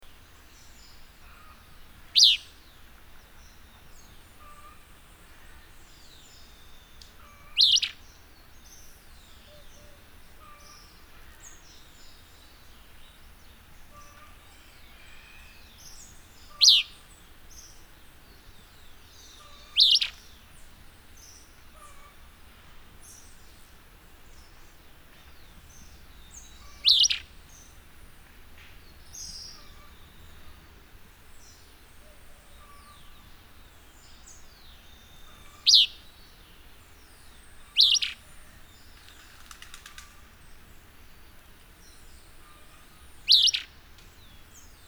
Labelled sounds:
Mountain Elaenia (Elaenia frantzii)
- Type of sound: song
- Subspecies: pudica
- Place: Laguna de Pedro Palo, Cundinamarca, Colombia
- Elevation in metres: 2000
- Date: 2011-06-05 08:15